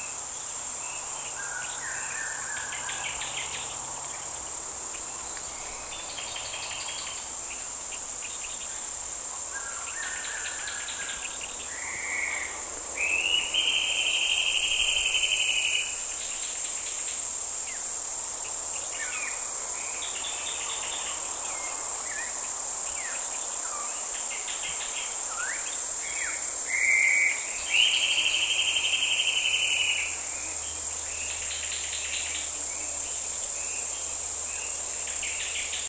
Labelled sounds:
White-breasted Mesite (Mesitornis variegatus)
- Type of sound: song